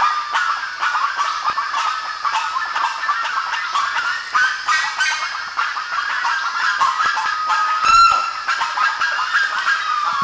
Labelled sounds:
Cauca Guan (Penelope perspicax)
- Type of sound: alarm call